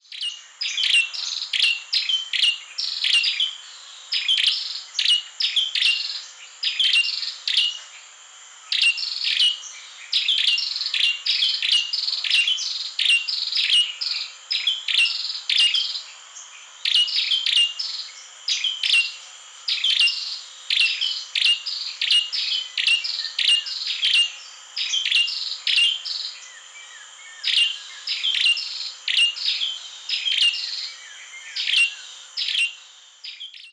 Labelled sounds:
Ashy Tailorbird (Orthotomus ruficeps)
- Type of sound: duet, song
- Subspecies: cineraceus
- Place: Sungei Buloh Wetland Reserve, Singapore
- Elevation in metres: 10
- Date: 2021-01-30 09:30